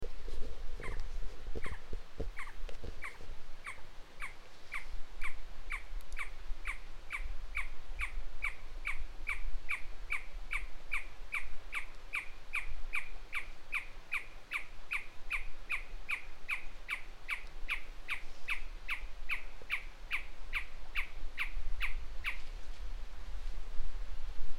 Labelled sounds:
Rufous-vented Tapaculo (Scytalopus femoralis)
- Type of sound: song
- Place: Oxapampa, Oxapampa, Pasco, Peru
- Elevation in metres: 2400
- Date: 2019-06-20 14:35
- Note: Recording not modified. Wet mountainous cloudforest